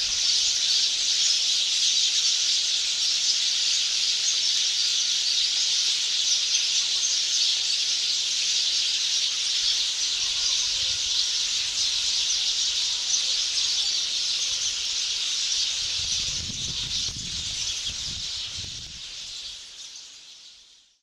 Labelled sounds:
House Sparrow (Passer domesticus)
- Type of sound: call